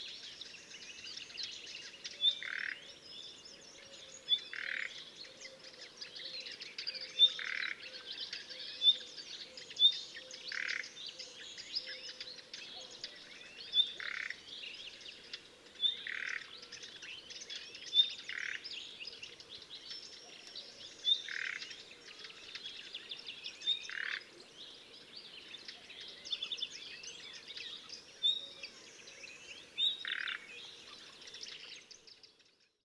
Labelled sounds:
Common Nightingale (Luscinia megarhynchos)
- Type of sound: alarm call